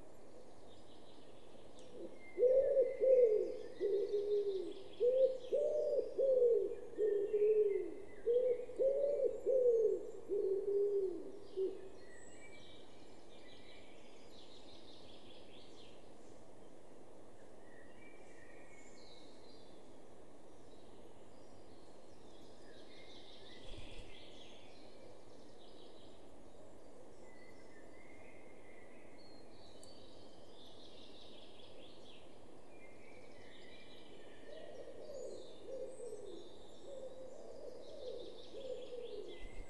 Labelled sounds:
Common Wood Pigeon (Columba palumbus)
- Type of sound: song